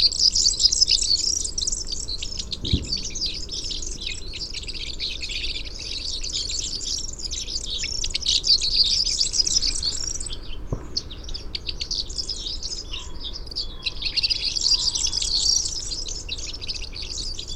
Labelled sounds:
Corn Bunting (Emberiza calandra)